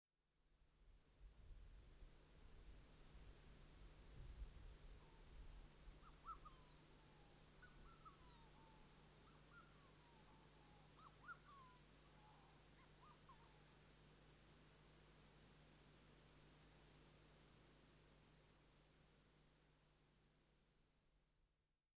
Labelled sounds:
Manx Shearwater (Puffinus puffinus)
- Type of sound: nocturnal flight call
- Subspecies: puffinus
- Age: adult
- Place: Rùm, Highland Council, Scotland, United Kingdom
- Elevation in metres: 10
- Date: 2021-05-06 03:28